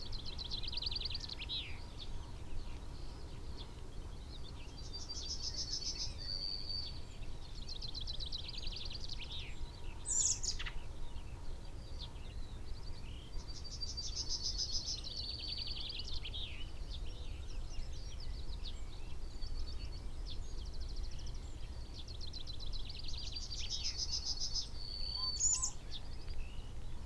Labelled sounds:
Common Chiffchaff (Phylloscopus collybita)